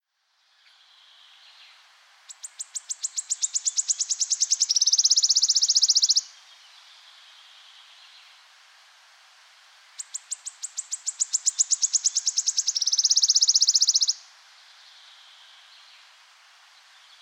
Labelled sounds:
Wood Warbler (Phylloscopus sibilatrix)
- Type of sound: song
- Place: Älta, Nacka Municipality, Stockholms län, Sweden
- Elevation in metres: 50
- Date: 2019-06-08 08:00
- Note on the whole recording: Full song, including the descending, fluted notes often given after the trill